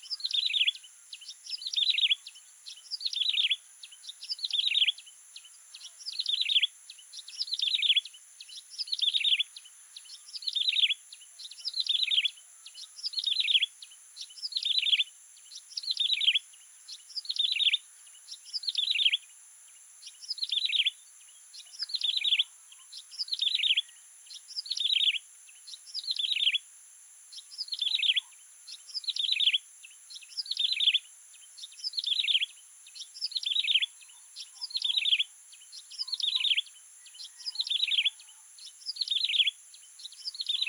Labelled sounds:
Yellow-bellied Prinia (Prinia flaviventris)
- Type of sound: song